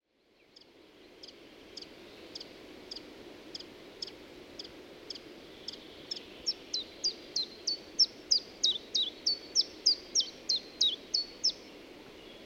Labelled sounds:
Common Chiffchaff (Phylloscopus collybita)
- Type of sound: song
- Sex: male
- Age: adult
- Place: Alhagen våtmark, Nynäshamn, Södermanland, Sweden
- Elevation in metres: 20
- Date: 2023-06-03 09:00